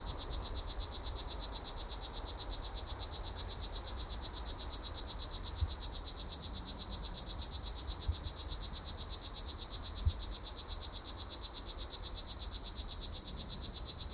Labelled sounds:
River Warbler (Locustella fluviatilis)
- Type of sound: song
- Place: Kőszeg, Kőszegi, Vas County, Hungary
- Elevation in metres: 260
- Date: 2015-05-31 23:00